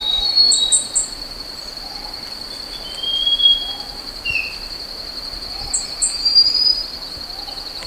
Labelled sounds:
Snowy-browed Flycatcher (Ficedula hyperythra)
- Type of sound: begging call
- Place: North Taliabu, Kepulauan Sula, North Maluku, Indonesia
- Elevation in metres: 800
- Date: 2013-12-09 07:00